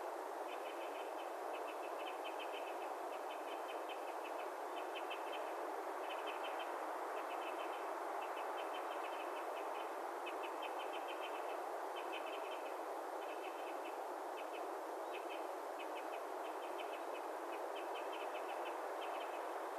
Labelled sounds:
Red Crossbill (Loxia curvirostra)
- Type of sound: call